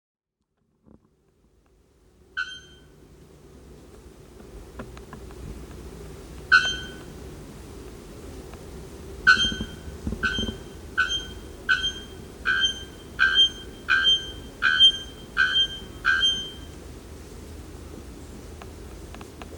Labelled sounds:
Bare-throated Bellbird (Procnias nudicollis)
- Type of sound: song
- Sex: male
- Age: adult
- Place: Trilha Buraco do Camel, Reserva Florestal Morro Grande, São Lourenço da Serra, São Paulo, Brazil
- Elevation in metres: 1000
- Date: 2020-09-24 11:44